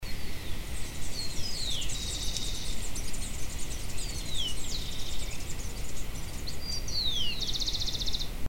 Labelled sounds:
Rufous-browed Conebill (Conirostrum rufum)
- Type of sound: song
- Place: Humedal de Cordoba, Bogota, Cundinamarca, Colombia
- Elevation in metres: 2600
- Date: 2007-08-10 10:30